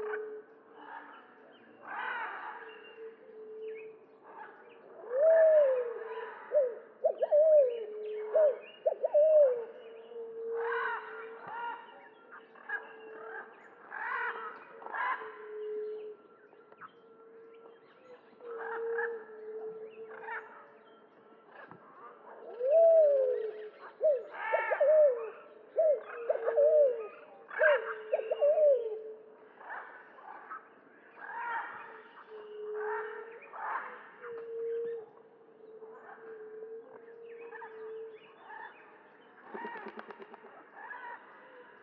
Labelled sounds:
Red-billed Pigeon (Patagioenas flavirostris)
- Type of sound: song